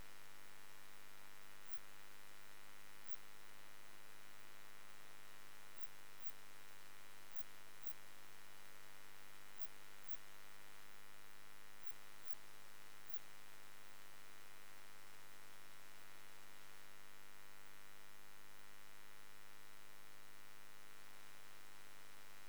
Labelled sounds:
Pink Bright Bush-cricket (Poecilimon roseoviridis)
- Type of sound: calling song
- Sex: male
- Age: adult
- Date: 2005-07-04
- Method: studio recording
- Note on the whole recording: original filename: PORV0505_250.wav